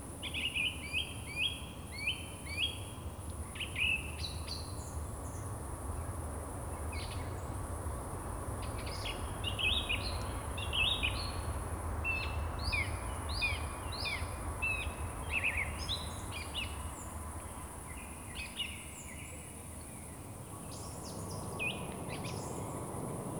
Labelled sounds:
Song Thrush (Turdus philomelos)